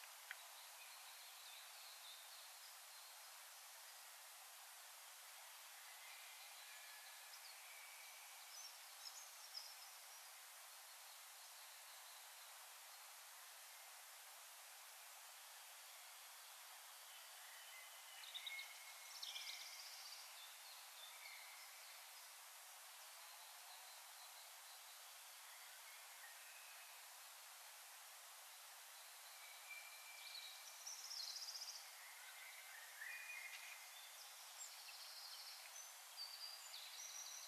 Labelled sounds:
Common Blackbird (Turdus merula)
- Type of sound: song